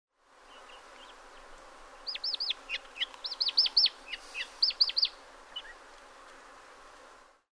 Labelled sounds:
Redthroat (Pyrrholaemus brunneus)
- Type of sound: song
- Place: Ikara-Flinders Ranges National Park, South Australia, Australia
- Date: 2023-10-22 16:00